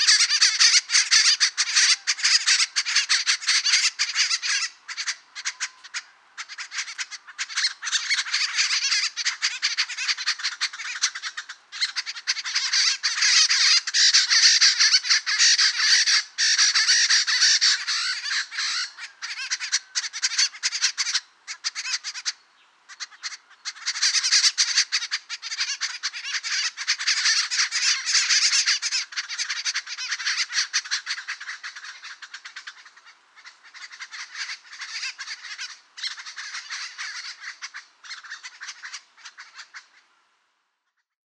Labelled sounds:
White-rumped Babbler (Turdoides leucopygia)
- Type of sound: call